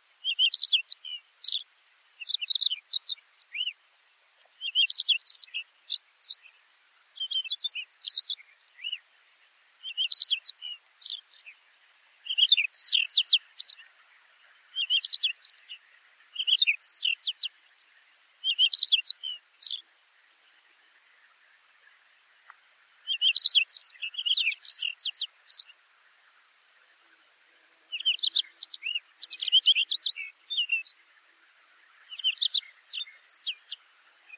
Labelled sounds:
Chinese Rubythroat (Calliope tschebaiewi)
- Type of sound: song